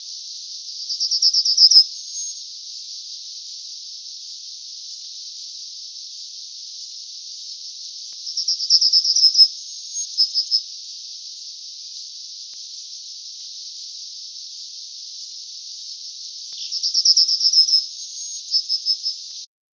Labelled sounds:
Yellowhammer (Emberiza citrinella)
- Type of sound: song
- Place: Mendive, Pyrénées-Atlantiques, Aquitaine, France
- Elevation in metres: 1000
- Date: 2013-07-30 13:30